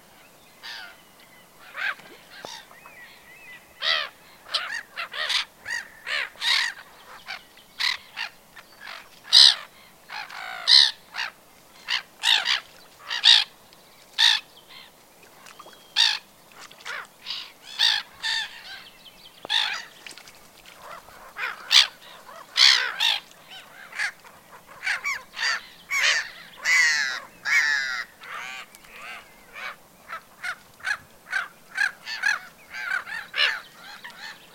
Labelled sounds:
Black-headed Gull (Chroicocephalus ridibundus)